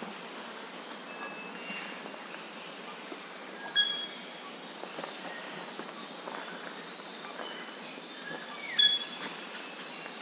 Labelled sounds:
Chestnut Wattle-eye (Platysteira castanea)